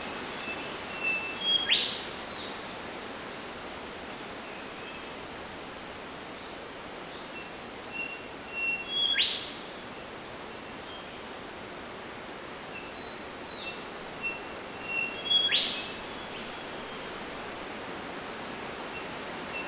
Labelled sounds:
Australian Golden Whistler (Pachycephala pectoralis)
- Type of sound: call